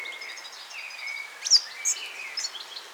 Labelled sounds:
Western Yellow Wagtail (Motacilla flava)
- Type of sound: flight call, migrating bird
- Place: Cap Leucate, Leucate, Langeudoc-Rousillon, France
- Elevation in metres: 40
- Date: 2018-05-19 06:30